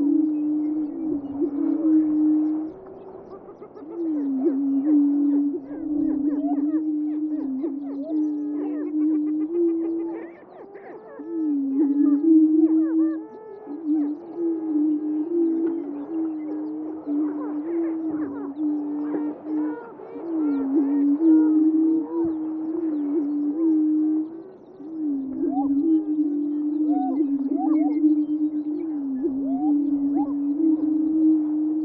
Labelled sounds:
Greater Prairie Chicken (Tympanuchus cupido)